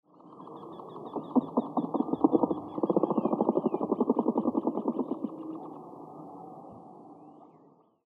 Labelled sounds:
Blue-throated Piping Guan (Pipile cumanensis)
- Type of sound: song
- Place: Pousada Pixaim, Transpantaneira, Brazil
- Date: 1995-10-16